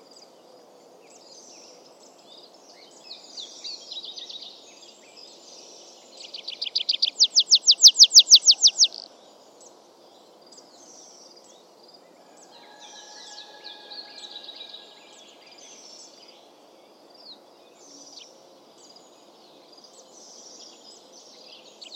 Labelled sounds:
Tree Pipit (Anthus trivialis)
- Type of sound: song